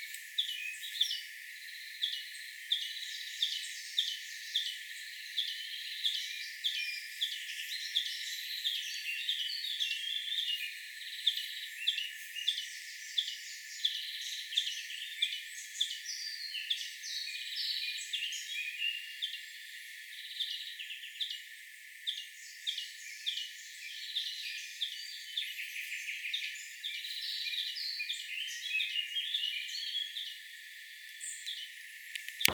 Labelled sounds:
European Greenfinch (Chloris chloris)
- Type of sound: call